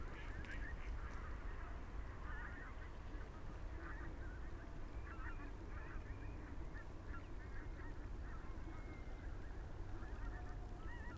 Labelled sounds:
Pink-footed Goose (Anser brachyrhynchus)
- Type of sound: call, flight call
- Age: adult
- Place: Budle Bay, Northumberland, England, United Kingdom
- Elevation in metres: 0
- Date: 2019-11-06 16:50
- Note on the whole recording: Pink-footed geese call ... not filtered ... parabolic ... background noise ... birds coming in to roost